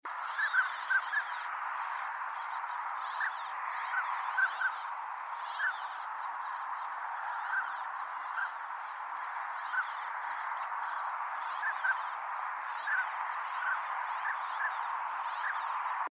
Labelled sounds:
Northern Pintail (Anas acuta)
- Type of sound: call
- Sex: male
- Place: Pedricktown, NJ, United States
- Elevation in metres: 0
- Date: 2008-02-23